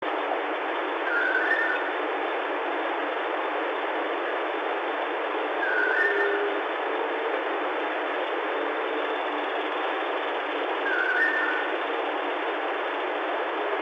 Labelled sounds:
Long-tailed Manakin (Chiroxiphia linearis)
- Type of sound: song
- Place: La Bomba, Suchitoto, Cuscatlan, El Salvador
- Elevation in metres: 260
- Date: 2014-03-08 13:26